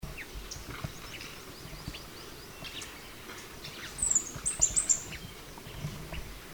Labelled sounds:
Pale-billed Flowerpecker (Dicaeum erythrorhynchos)
- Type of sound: call
- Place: vansda national park, India
- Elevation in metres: 25
- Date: 2012-03-10